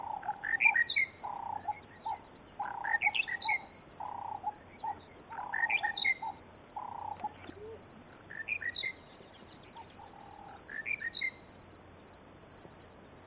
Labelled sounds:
Monotonous Lark (Mirafra passerina)
- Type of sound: call
- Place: Brits, Bojanala, North West, South Africa
- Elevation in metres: 1000
- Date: 2016-12-09 14:30
- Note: Bird seen and heard calling from the top of a low tree in summer